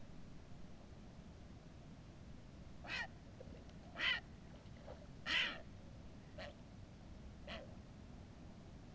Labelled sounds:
Grey Heron (Ardea cinerea)
- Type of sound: call
- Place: Vila Franca de Xira (near Portas do Mouchão da Cabra), Vila Franca de Xira, Lisboa, Portugal
- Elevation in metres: 10
- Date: 2020-11-17 01:00